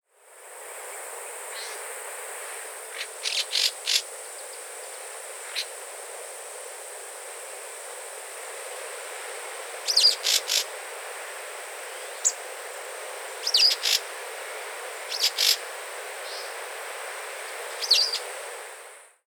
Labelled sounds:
Moluccan Monarch (Symposiachrus bimaculatus)
- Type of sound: call
- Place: Weda, Central Halmahera, North Maluku, Indonesia
- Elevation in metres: 80
- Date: 2019-09-01 09:00